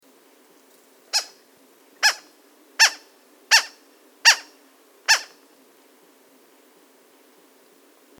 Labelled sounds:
White-throated Tapaculo (Scelorchilus albicollis)
- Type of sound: call
- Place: PN La Campana, Chile
- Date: 2010-02-12 10:40